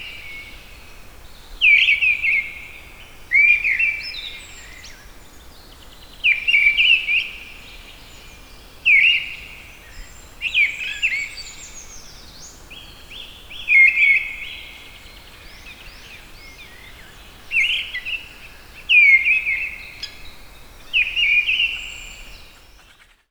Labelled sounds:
Mistle Thrush (Turdus viscivorus)
- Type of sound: song